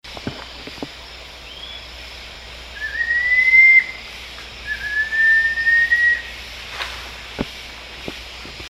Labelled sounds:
Eastern Striolated Puffbird (Nystalus striolatus)
- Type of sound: song
- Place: Cristalino Jungle Lodge, Alta Floresta, Mato Grosso, Brazil
- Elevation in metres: 260
- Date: 2018-09-11 07:00
- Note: Heard and then imitated song by whistling, to which it seemed to respond. About 30ft away on edge of forest and manicured lawn